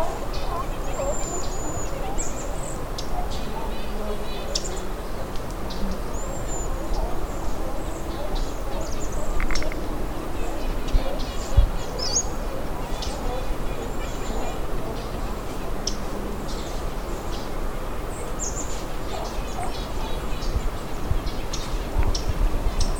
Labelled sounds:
Black-throated Grey Warbler (Setophaga nigrescens)
- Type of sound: call